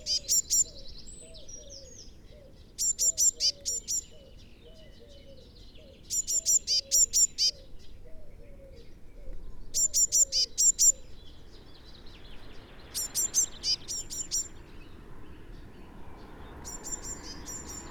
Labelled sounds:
Eurasian Blue Tit (Cyanistes caeruleus)
- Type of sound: song